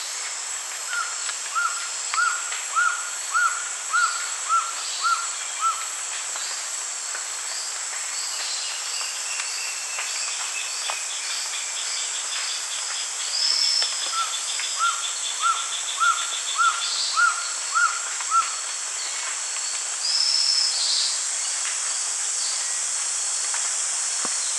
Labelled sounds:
Black-throated Trogon (Trogon rufus)
- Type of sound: song
- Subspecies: cupreicauda
- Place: Playa de Oro, Esmeraldas Province, Ecuador
- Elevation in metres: 160
- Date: 2012-03-25 11:14
- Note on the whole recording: song, after playback of its own voice